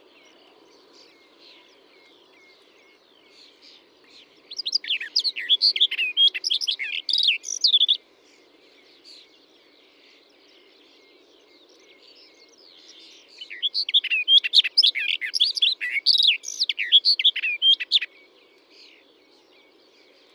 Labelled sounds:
Barred Warbler (Curruca nisoria)